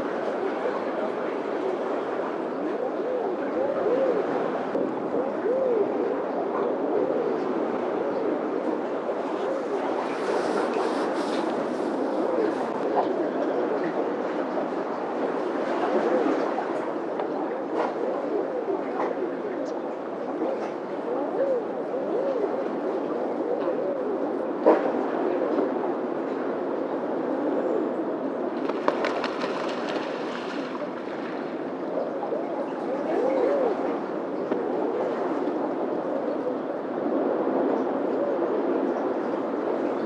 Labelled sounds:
Common Eider (Somateria mollissima)
- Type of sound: song